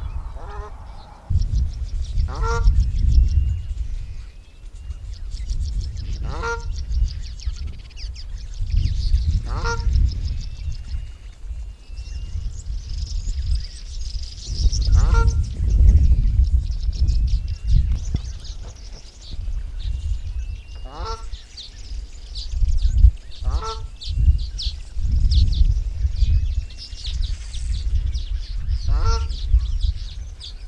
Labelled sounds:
South African Shelduck (Tadorna cana)
- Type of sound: call